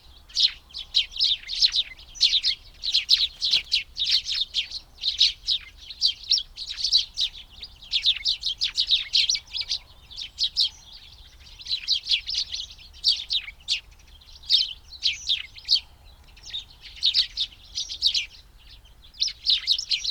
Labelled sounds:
Eurasian Tree Sparrow (Passer montanus)
- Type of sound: call